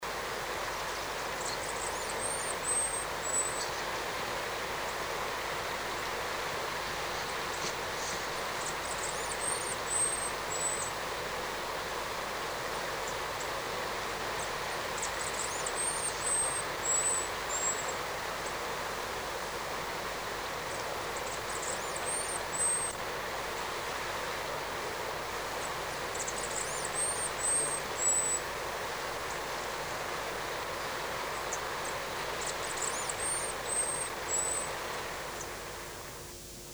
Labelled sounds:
Masked Flowerpiercer (Diglossa cyanea)
- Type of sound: song
- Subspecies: melanopis
- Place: Cusco: below Abra Málaga: Canchaillo: San Luis restaurant, Peru
- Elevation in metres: 3000
- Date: 1983-12-04